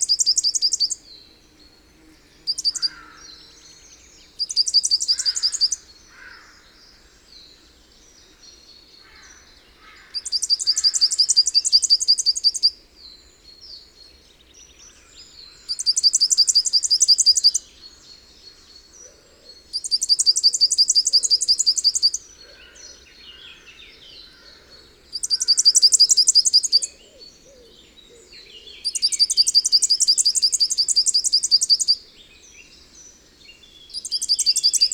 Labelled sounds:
Coal Tit (Periparus ater)
- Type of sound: song